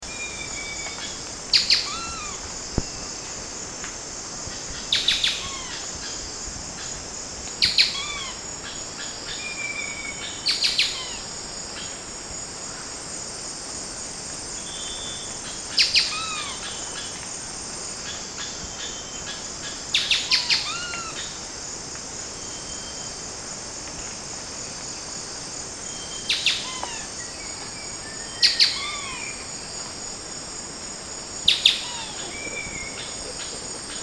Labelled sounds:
Elegant Woodcreeper (Xiphorhynchus elegans)
- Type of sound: song
- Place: Carauari, State of Amazonas, Brazil
- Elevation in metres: 90
- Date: 2015-09-02 08:00